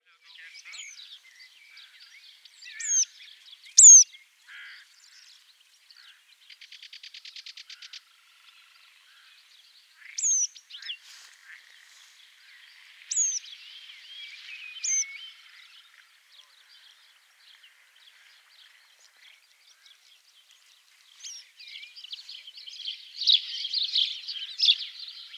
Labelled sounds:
Red-throated Pipit (Anthus cervinus)
- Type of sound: flight call
- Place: Ersa, Haute-Corse, Corsica, France
- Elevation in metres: 0
- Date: 2019-04-15 07:00